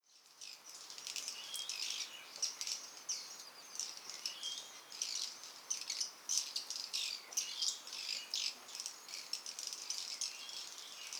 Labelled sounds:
Mascarene Swiftlet (Aerodramus francicus)
- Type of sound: begging call, call
- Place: Bébour, Saint-Benoît, France
- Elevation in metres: 1300
- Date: 2017-10-09 09:45